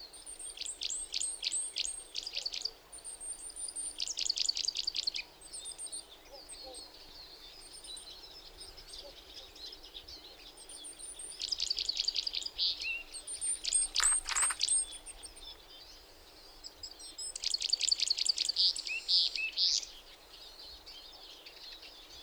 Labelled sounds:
Willow Tit (Poecile montanus)